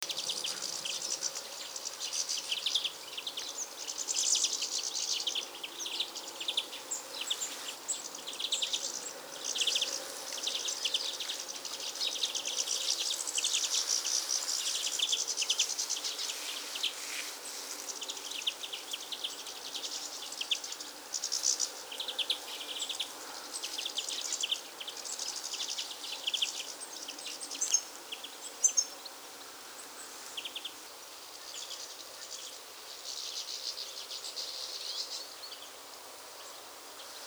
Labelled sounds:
European Goldfinch (Carduelis carduelis)
- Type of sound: call
- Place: Police, Województwo zachodniopomorskie, Poland
- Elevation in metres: 0
- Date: 2019-12-01 09:30